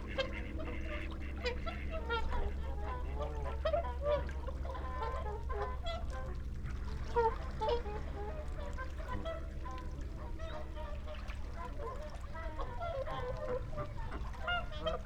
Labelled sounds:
Whooper Swan (Cygnus cygnus)